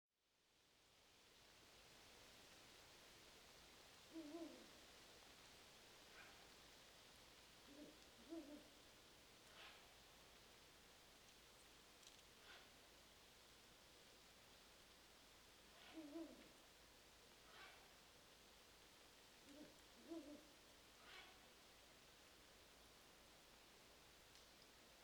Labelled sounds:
Ural Owl (Strix uralensis)
- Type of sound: begging call, call, song
- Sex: female, male
- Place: Närke, Sweden
- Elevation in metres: 150
- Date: 2016-06-03 21:25
- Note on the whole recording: Recorded while XC344239 but with Telinga MMS. Microphone deployed at nesting tree. The male call in the distance and female answers. Since the female is approaching and fly into the nest, where the nestlings are heard begging. Strong wind!!